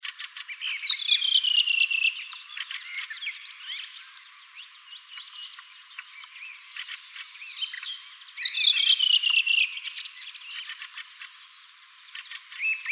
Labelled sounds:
Redwing (Turdus iliacus)
- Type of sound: song
- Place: Vänge-Östfora, Uppland, Sweden
- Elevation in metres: 50
- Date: 2011-04-23 06:00